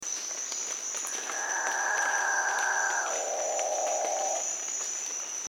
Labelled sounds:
Capuchinbird (Perissocephalus tricolor)
- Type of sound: lekking
- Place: Venezuela Capuchinbird Road, Bolivar, Venezuela
- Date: 2007-01-02 07:30